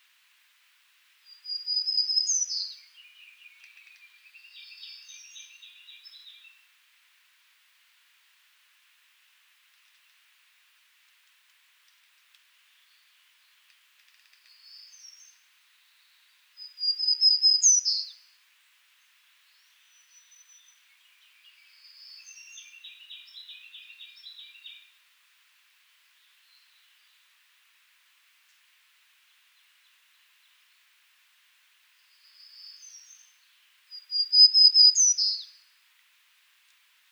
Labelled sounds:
Townsend's Warbler (Setophaga townsendi)
- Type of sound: song